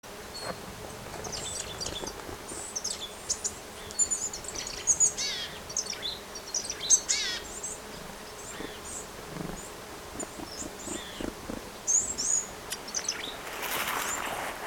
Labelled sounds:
Grey-headed Chickadee (Poecile cinctus)
- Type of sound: call
- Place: Indigirskiy Natsional'nyy Nasleg, Momskiy Natsional'nyy Ulus, Respublika Sakha (Yakutiya), Russian Federation
- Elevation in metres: 190
- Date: 2018-07-14 13:00